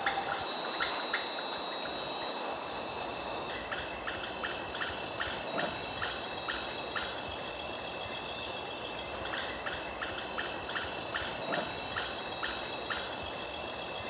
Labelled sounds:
Black-capped Screech Owl (Megascops atricapilla)
- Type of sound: song